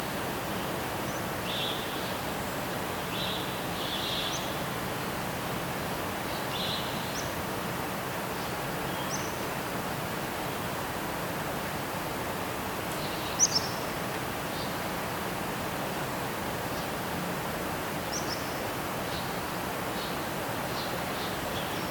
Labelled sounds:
Meadow Pipit (Anthus pratensis)
- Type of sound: flight call, nocturnal flight call
- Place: Stockholm, Stockholm Municipality, Stockholms län, Sweden
- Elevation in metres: 30
- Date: 2020-09-06 07:09
- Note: A Meadow Pipit! I first believed this was a wagtail call. Nocmig recording in central Stockholm, Sweden at 07:09 in the morning, and also wondered if it could be a Grey wagtail (Motacilla cinerea)